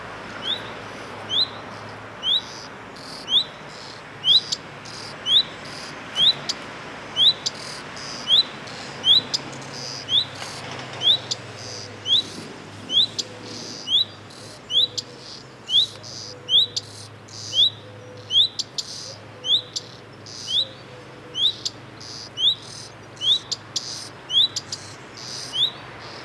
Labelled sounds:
Common Redstart (Phoenicurus phoenicurus)
- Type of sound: alarm call, begging call
- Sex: male
- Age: adult, nestling
- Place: Leszno, Leszno, Wielkopolskie, Poland
- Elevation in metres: 90
- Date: 2023-06-22 12:20
- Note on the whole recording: Schoolyard in the centre of city (ca. 65 000 inhabitants). Male with a food very close to nest box with nestlings. Traffic. No edit